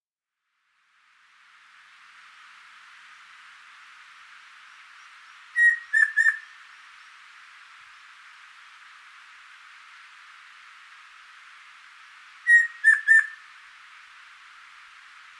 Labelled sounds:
Bay Antpitta (Grallaria capitalis)
- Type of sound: song
- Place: Apaya-Andamarca road, Junín, Peru
- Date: 2008-08-07 09:00
- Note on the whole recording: ID certainty 100%. (Archiv. tape 538 side A track 153 seq. A)